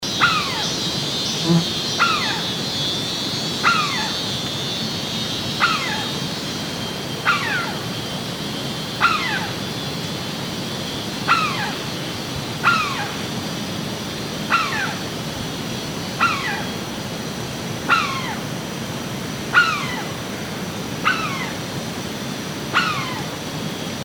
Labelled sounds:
Bare-faced Curassow (Crax fasciolata)
- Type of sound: call
- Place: Right bank of Rio Teles Pires, Jacareacanga, Para, Brazil
- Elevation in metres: 161
- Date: 2008-09-28 07:30
- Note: Perched female at várzea forest